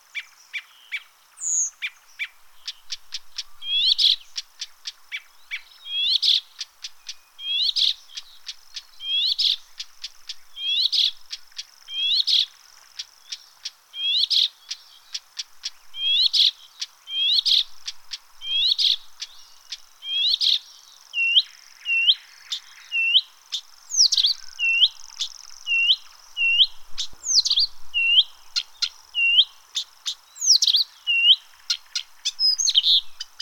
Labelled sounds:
Blyth's Reed Warbler (Acrocephalus dumetorum)